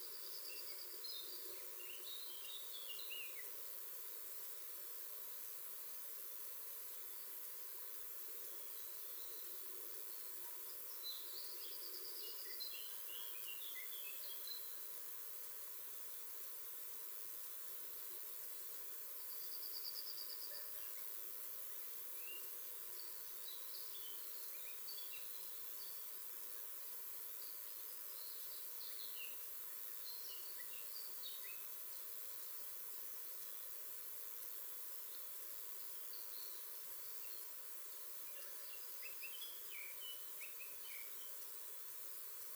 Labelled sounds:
Eurasian Blackcap (Sylvia atricapilla)
- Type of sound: song